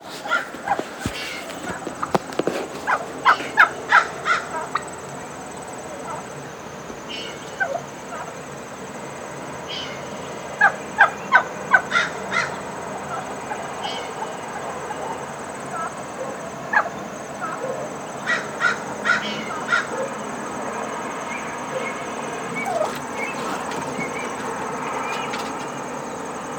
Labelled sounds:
Wild Turkey (Meleagris gallopavo)
- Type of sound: begging call, call
- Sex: female, male
- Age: adult, juvenile
- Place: Lyons, Boulder County, Colorado, United States
- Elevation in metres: 1700
- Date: 2023-08-20 7:43
- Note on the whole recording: Group of 7 family members looking for food